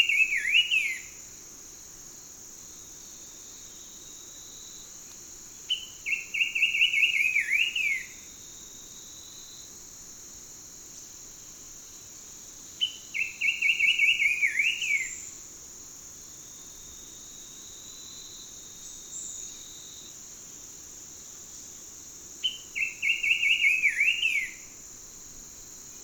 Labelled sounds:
Rufous-backed Sibia (Leioptila annectens)